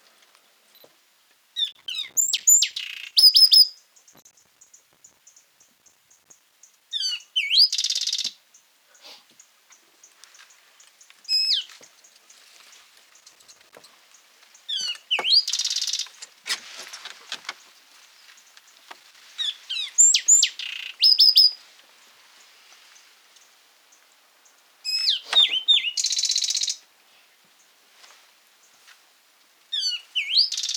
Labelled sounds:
Zapata Wren (Ferminia cerverai)
- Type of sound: song